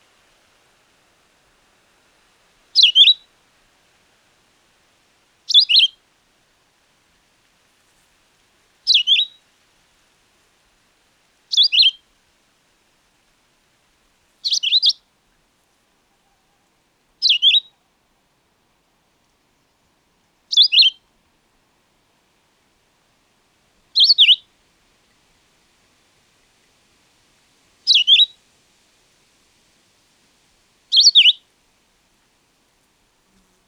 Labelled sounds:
Philadelphia Vireo (Vireo philadelphicus)
- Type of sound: song